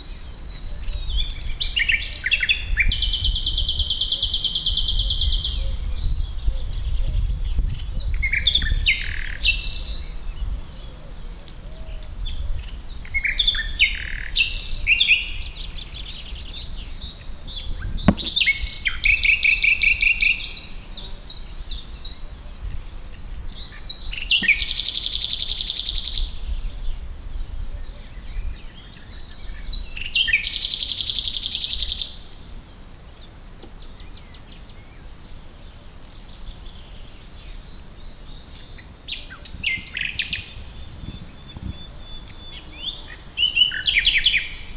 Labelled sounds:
Common Nightingale (Luscinia megarhynchos)
- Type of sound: song